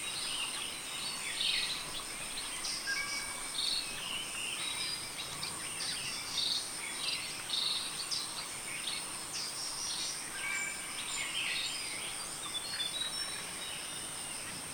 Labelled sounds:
Rufous Woodpecker (Micropternus brachyurus)